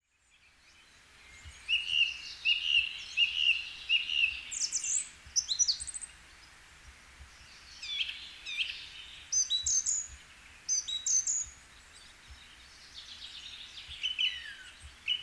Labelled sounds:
Song Thrush (Turdus philomelos)
- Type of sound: song
- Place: Arrondissement de Bonneville (near Cordon), Haute-Savoie, Auvergne-Rhône-Alpes, France
- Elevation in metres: 900
- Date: 2024-03-14 11:30